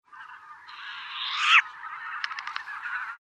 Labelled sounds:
Short-eared Owl (Asio flammeus)
- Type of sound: call
- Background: (Achtergrond: Kolgans)
- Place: Uitkerkse polders, West-Vlaanderen, Belgium
- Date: 2008-02-17 16:45
- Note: In flight, during interaction with second bird